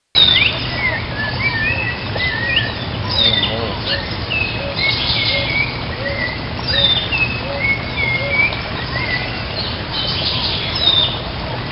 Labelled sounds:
Yellow-backed Oriole (Icterus chrysater)
- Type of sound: song
- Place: Río Yaracuy, Montaña de Sorte, Monumento Natural Cerro María Lionza, Yaracuy, Venezuela
- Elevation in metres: 260
- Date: 2019-02-11 07:13